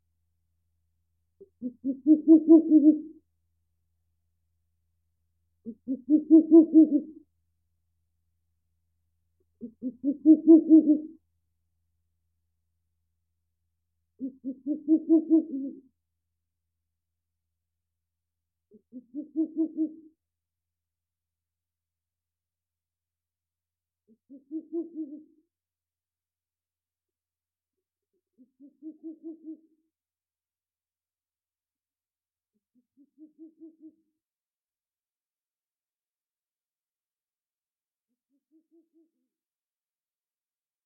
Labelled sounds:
Ural Owl (Strix uralensis)
- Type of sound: call